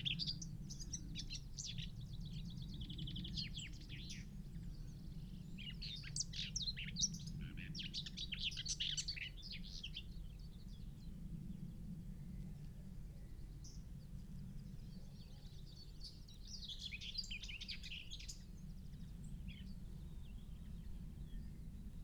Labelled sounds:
Common Whitethroat (Curruca communis)
- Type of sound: song